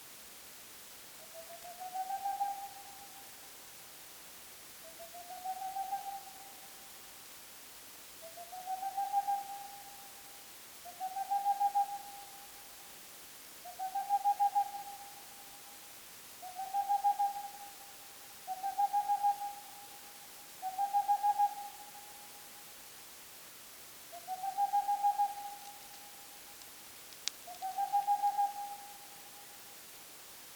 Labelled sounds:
Boreal Owl (Aegolius funereus)